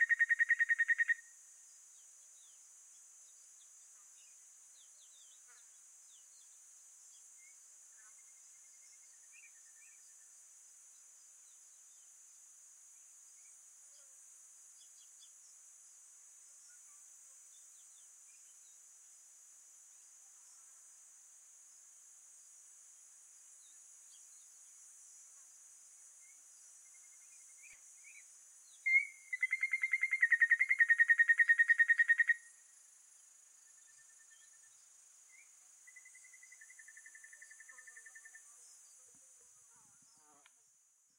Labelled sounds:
Savile's Bustard (Lophotis savilei)
- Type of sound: song